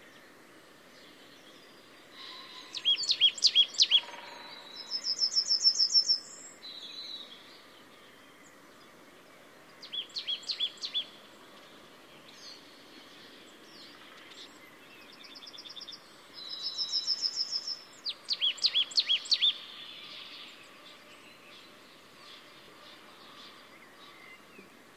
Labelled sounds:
Marsh Tit (Poecile palustris)
- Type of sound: song